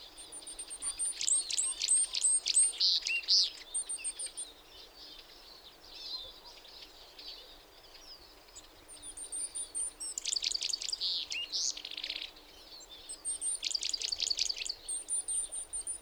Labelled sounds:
Willow Tit (Poecile montanus)